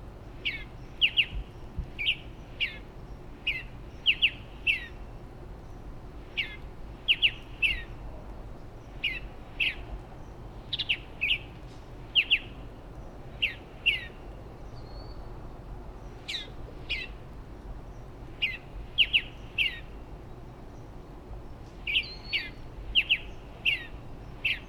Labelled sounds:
Western Bluebird (Sialia mexicana)
- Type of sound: song